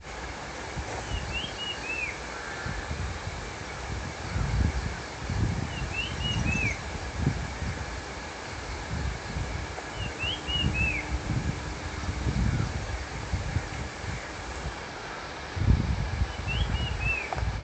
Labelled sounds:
Puff-throated Babbler (Pellorneum ruficeps)
- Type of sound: call
- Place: Mumbai, Mumbai Suburban, Maharashtra, India
- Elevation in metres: 60
- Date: 2016-06-28 9:00